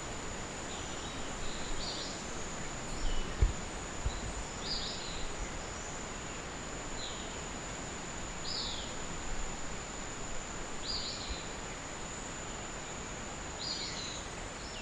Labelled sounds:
Caribbean Elaenia (Elaenia martinica)
- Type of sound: song